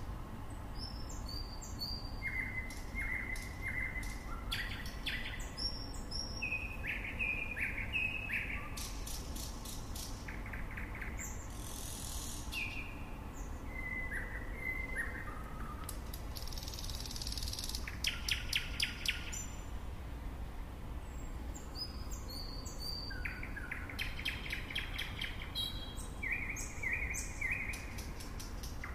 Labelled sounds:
Thrush Nightingale (Luscinia luscinia)
- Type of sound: song